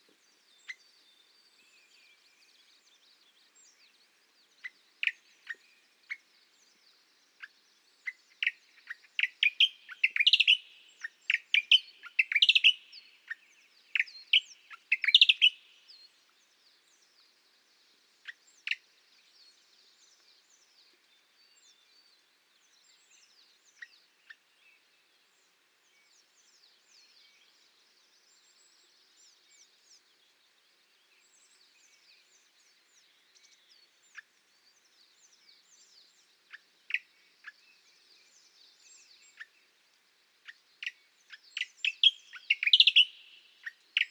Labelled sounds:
Gray's Grasshopper Warbler (Helopsaltes fasciolatus)
- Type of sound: song